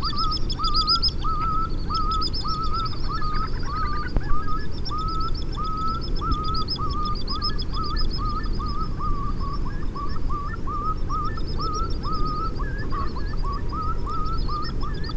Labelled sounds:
Eurasian Curlew (Numenius arquata)